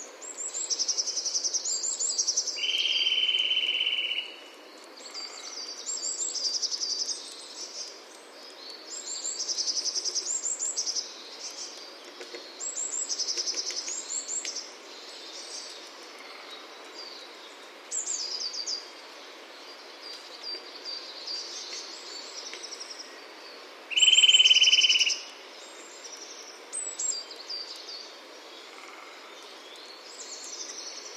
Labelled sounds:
Eurasian Nuthatch (Sitta europaea)
- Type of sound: song